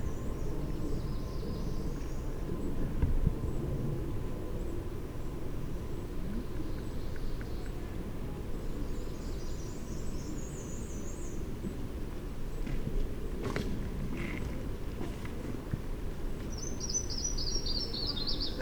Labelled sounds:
Yellow-throated Warbler (Setophaga dominica)
- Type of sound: song